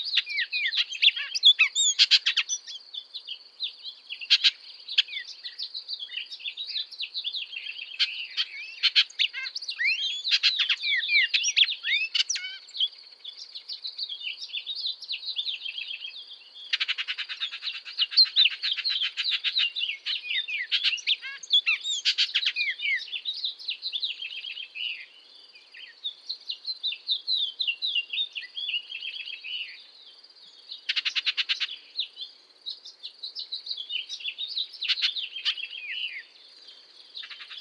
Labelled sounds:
Bullock's Oriole (Icterus bullockii)